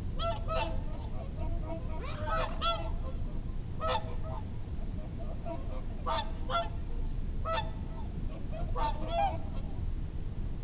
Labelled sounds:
Whooper Swan (Cygnus cygnus)